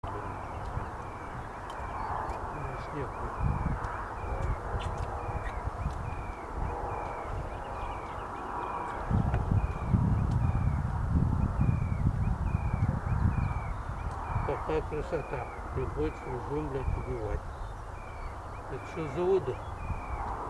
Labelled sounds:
Eurasian Dotterel (Charadrius morinellus)
- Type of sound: alarm call
- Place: Surgutsky District, Khanty-Mansiyskiy avtonomnyy okrug, Russian Federation
- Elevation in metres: 80
- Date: 2018-06-02 11:00
- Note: The voice of some waders from the tundra